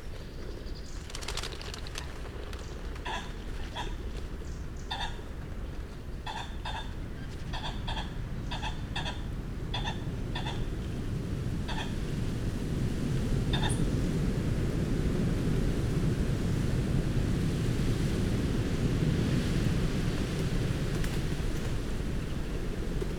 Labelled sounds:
Common Pheasant (Phasianus colchicus)
- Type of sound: call